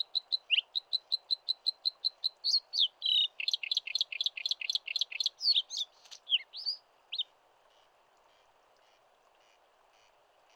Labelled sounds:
Bluethroat (Luscinia svecica)
- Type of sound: song